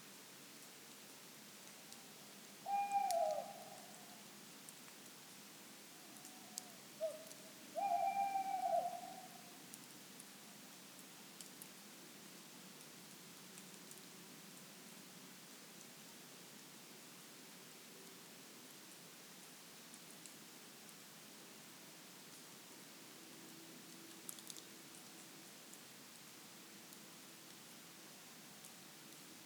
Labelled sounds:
Tawny Owl (Strix aluco)
- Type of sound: song